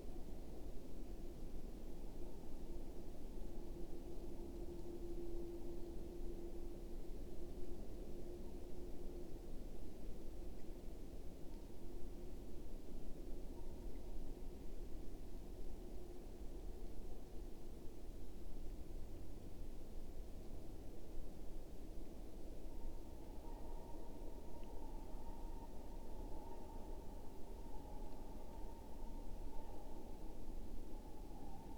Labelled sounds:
Great Grey Owl (Strix nebulosa)
- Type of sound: song